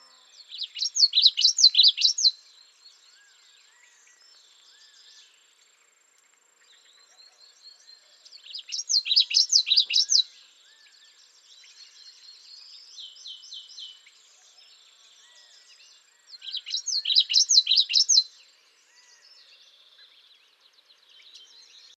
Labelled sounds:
Common Yellowthroat (Geothlypis trichas)
- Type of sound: song